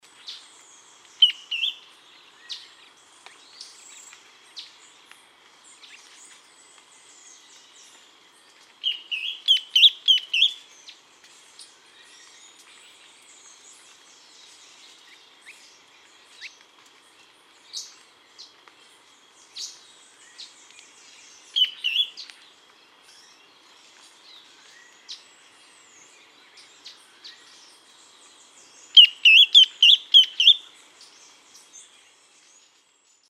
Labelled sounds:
Ferruginous Antbird (Drymophila ferruginea)
- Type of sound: song
- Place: 6km north of Perequê, RJ, Brazil
- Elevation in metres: 50
- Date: 2001-09-10 06:35
- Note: Overgrown banana plantation. Two birds in low vegetation